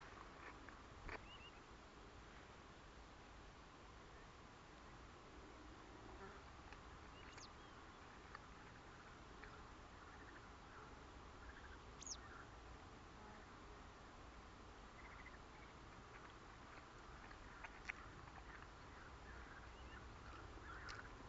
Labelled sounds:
Terek Sandpiper (Xenus cinereus)
- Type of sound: flight call
- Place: Cheboksarskiy rayon, Chuvashia, Russian Federation
- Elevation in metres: 80
- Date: 2013-05-22 11:00